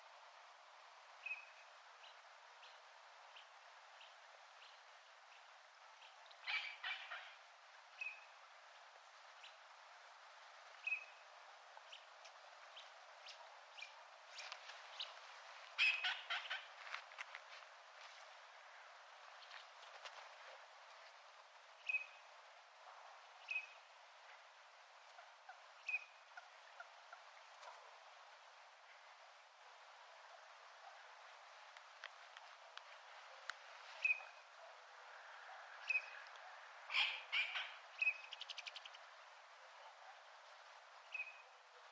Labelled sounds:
Yellow-billed Teal (Anas flavirostris)
- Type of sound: call, song
- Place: Villa Carlos Paz, Punilla, Córdoba, Argentina
- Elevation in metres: 650
- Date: 2023-07-24 10:30